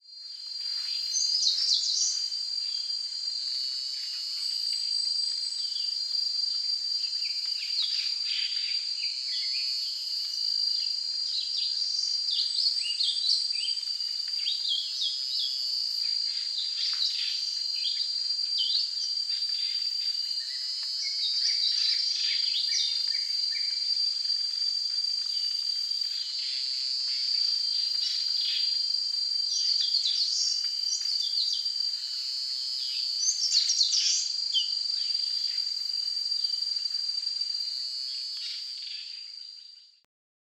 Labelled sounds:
Eastern Crowned Warbler (Phylloscopus coronatus)
- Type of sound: song
- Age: adult
- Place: Nee Soon Swamp, Singapore
- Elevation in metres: 40
- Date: 2021-03-21 09:30